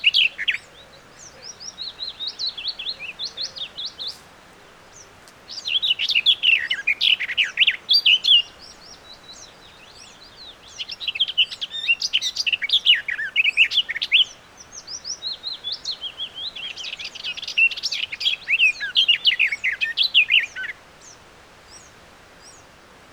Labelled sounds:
Garden Warbler (Sylvia borin)